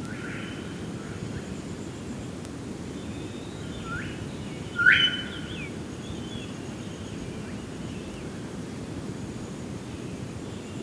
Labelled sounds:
Pale-browed Tinamou (Crypturellus transfasciatus)
- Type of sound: song